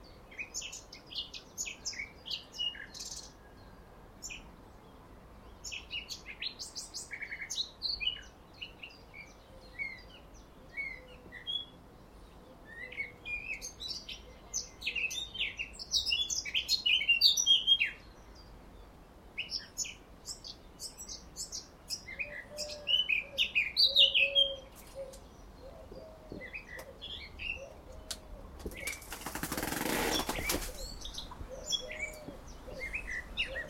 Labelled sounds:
Eurasian Blackcap (Sylvia atricapilla)
- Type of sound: song